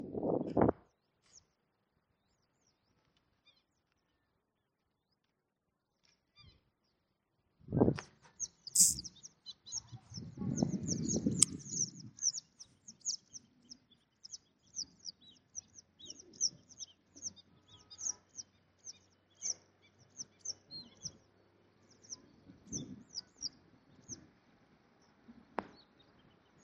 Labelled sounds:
River Tern (Sterna aurantia)
- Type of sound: call
- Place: Tapti River, 21.0643, 75.7859, India
- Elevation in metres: 180
- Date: 2016-12-04 11:25